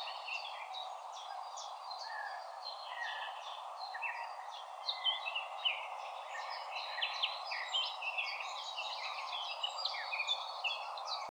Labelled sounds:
Eurasian Blackcap (Sylvia atricapilla)
- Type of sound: song